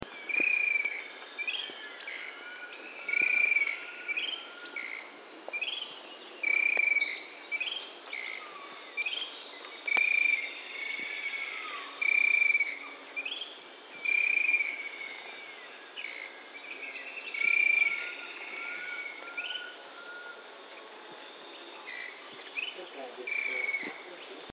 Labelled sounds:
White-bellied Pygmy Tyrant (Myiornis albiventris)
- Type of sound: song
- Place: Ridge about 40-50km from Atalaya by road., Peru
- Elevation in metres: 1100
- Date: 2013-09-26 09:51